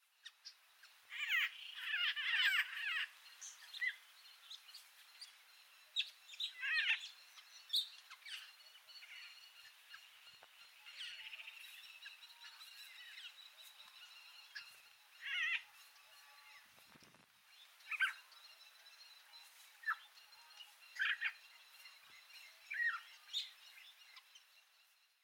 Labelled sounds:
Greater Blue-eared Starling (Lamprotornis chalybaeus)
- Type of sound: call
- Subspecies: chalybaeus
- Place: Guereo, Thiès, Senegal
- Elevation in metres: 5
- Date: 2016-03-19 07:30